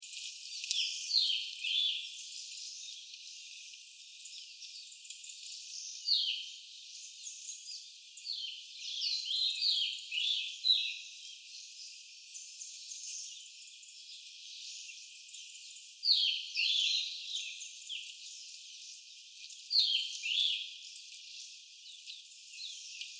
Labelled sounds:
Madagascar Wagtail (Motacilla flaviventris)
- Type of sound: call
- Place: Toamasina Province; Andasibe-Mantadia National Park, Mantadia, Madagascar
- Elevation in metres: 950
- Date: 2018-09-09 07:30